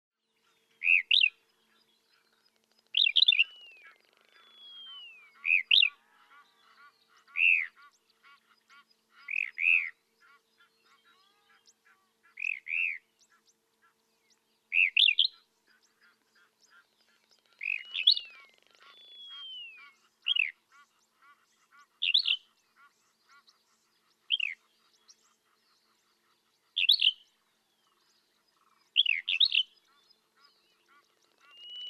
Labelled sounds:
Cape Clapper Lark (Mirafra apiata)
- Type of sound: song
- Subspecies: marjoriae
- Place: South of Swellendam, Western Cape, South Africa
- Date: 2017-09-27 08:30
- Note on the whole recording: Perched song